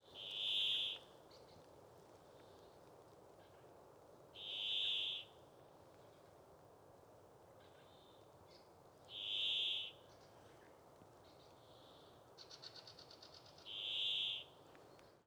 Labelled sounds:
Brambling (Fringilla montifringilla)
- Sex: male
- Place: Hamre, Karlsøy, Troms og Finnmark, Norway
- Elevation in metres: 110
- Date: 2023-05-15 12:00